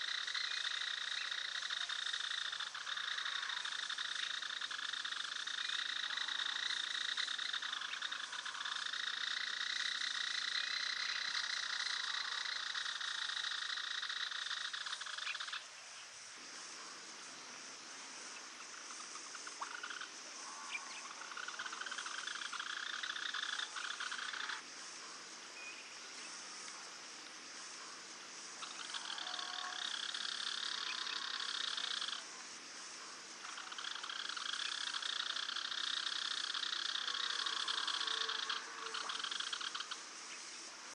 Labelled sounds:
Olivaceous Woodcreeper (Sittasomus griseicapillus)
- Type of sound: song